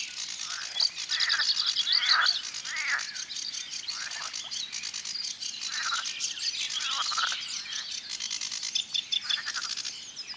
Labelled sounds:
Sedge Warbler (Acrocephalus schoenobaenus)